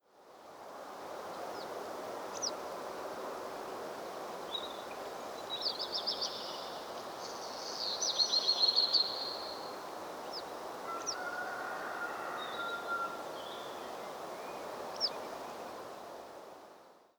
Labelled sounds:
Western Yellow Wagtail (Motacilla flava)
- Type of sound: nocturnal flight call
- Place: Tarnos, Landes, Nouvelle-Aquitaine, France
- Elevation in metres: 40
- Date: 2021-04-13 06:35